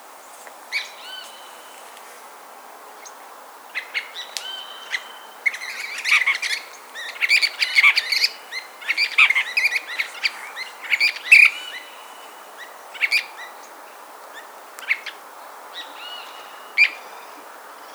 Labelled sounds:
Nutting's Flycatcher (Myiarchus nuttingi)
- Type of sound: call